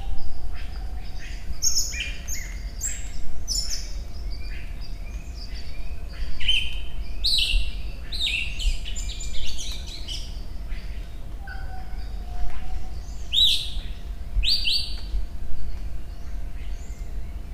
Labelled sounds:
Yellow-legged Thrush (Turdus flavipes)
- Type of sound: song